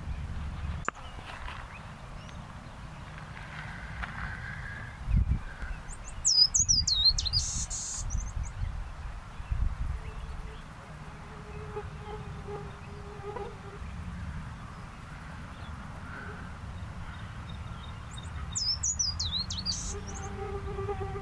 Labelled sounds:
Fairy Flycatcher (Stenostira scita)
- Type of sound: call